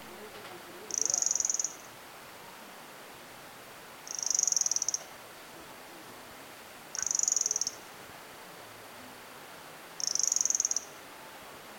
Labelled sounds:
Blue-fronted Redstart (Phoenicurus frontalis)
- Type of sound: call
- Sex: female
- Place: Bompu Camp Eagles Nest at 1950 m, India
- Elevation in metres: 1900
- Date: 2017-03-06 14:00
- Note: One female in open area at the camp